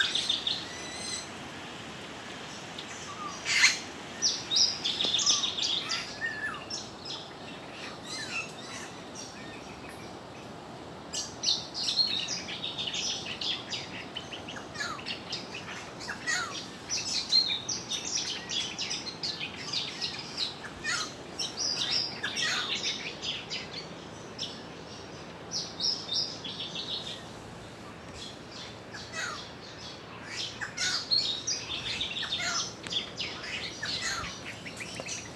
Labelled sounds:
Helmeted Friarbird (Philemon buceroides)
- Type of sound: call